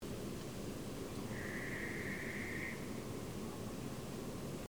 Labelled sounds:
Western Barn Owl (Tyto alba)
- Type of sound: call
- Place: Driel, Overbetuwe, Gelderland, Netherlands
- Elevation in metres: 10
- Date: 2019-10-23 02:44